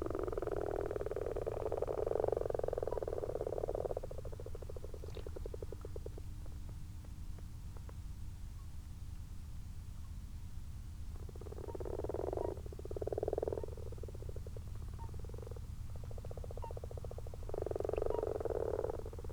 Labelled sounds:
Common Frog (Rana temporaria)
- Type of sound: advertisement call